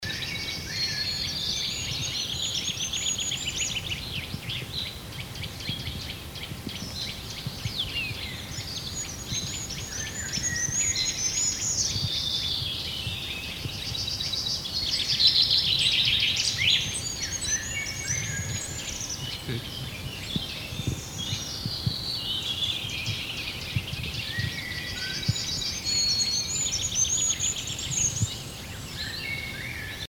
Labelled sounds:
Goldcrest (Regulus regulus)
- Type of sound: song
- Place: Vombs Enge, Sweden
- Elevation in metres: 26
- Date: 1983-06-22